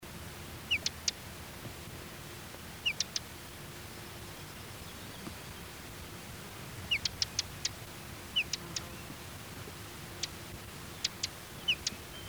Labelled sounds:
Whinchat (Saxicola rubetra)
- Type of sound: alarm call
- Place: Sjoetofta Aenga, Sweden
- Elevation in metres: 26
- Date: 2009-07-03 19:43